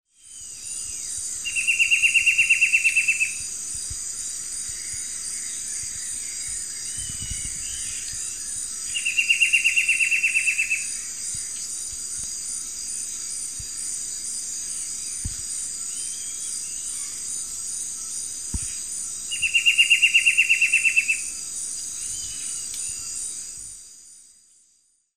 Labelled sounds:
Tapajos Fire-eye (Pyriglena similis)
- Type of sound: song
- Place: Cristalino Jungle Lodge, Mato Grosso, Brazil
- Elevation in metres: 260
- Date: 2006-06-08
- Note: At antswarm